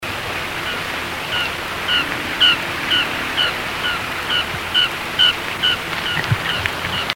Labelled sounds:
Vilcabamba Tapaculo (Scytalopus urubambae)
- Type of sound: song
- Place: Cusco: near Ohuro, Peru
- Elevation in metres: 3700
- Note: Recorded in the 1990s